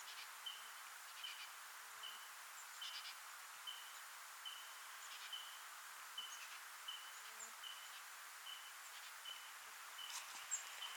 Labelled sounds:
Oak Titmouse (Baeolophus inornatus)
- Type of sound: call